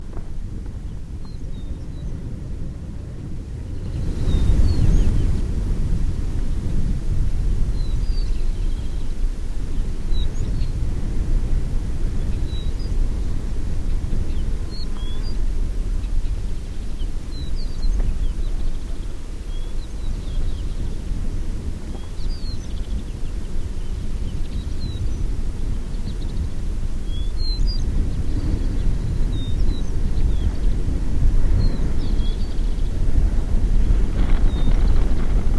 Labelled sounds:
Temminck's Lark (Eremophila bilopha)
- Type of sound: song
- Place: Tamaghza, Tozeur, Tunisia
- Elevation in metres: 60
- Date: 2003-03-12 18:00